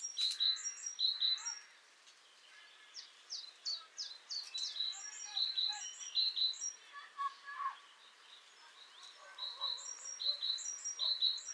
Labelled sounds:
Great Tit (Parus major)
- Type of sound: song